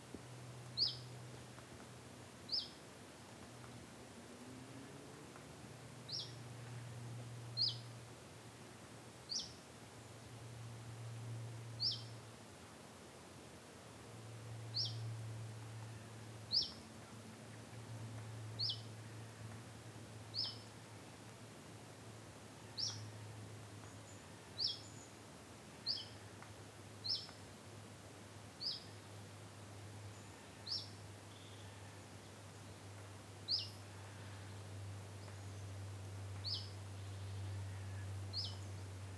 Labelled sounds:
Common Chiffchaff (Phylloscopus collybita)
- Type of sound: call